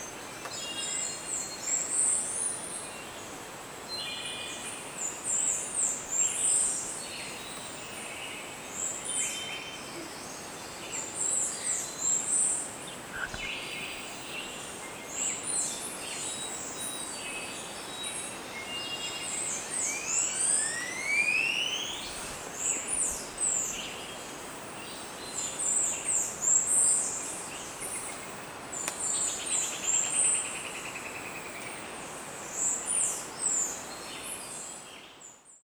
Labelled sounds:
Black-banded Woodcreeper (Dendrocolaptes picumnus)
- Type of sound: song